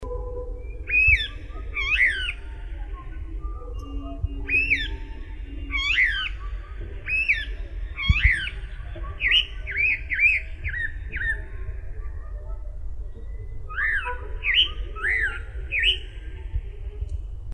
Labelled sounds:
Plain Laughingthrush (Pterorhinus davidi)
- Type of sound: song
- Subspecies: davidi
- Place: Fragrant Hills, Beijing, China
- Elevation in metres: 300
- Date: 2004-05-23